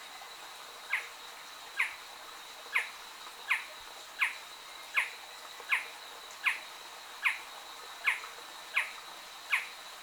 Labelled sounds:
Rufous-vented Tapaculo (Scytalopus femoralis)
- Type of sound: song